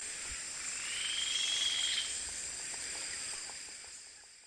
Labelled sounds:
Golden-collared Woodpecker (Veniliornis cassini)
- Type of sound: song
- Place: Saül, French Guiana
- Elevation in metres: 220
- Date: 2017-08-25 17:00